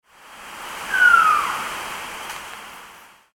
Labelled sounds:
Black-headed Berryeater (Carpornis melanocephala)
- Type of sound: canto
- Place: RPPN Estação Veracel, Brazil
- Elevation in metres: 80
- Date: 2019-09-04 10:40